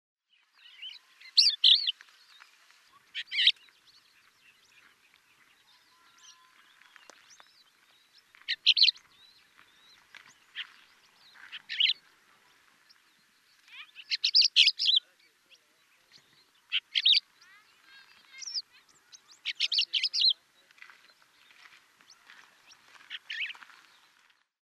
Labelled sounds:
Thekla's Lark (Galerida theklae)